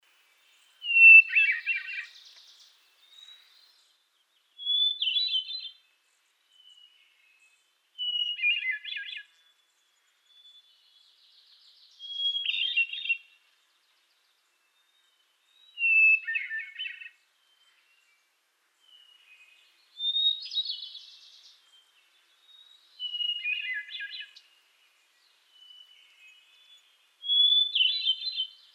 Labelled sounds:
Hermit Thrush (Catharus guttatus)
- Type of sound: song
- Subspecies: auduboni
- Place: Arcadia Campground, Pinalenos, Graham County, Arizona, United States
- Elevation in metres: 2000
- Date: 2015-06-02 18:47
- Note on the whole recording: singing from medium height; different from one recorded earlier this evening (this called No 2)